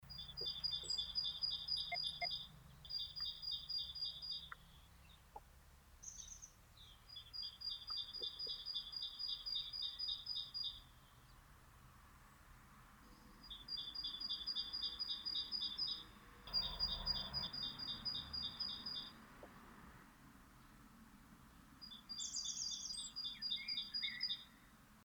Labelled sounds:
Great Tit (Parus major)
- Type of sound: song
- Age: adult
- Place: Bois-Himont, Seine-Maritime, Normandie, France
- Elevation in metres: 140
- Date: 2021-03-29 16:00